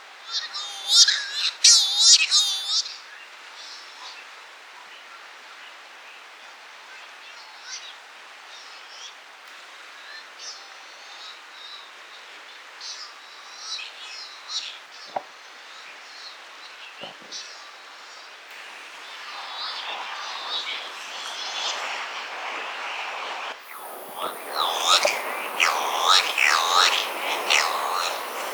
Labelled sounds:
Scopoli's Shearwater (Calonectris diomedea)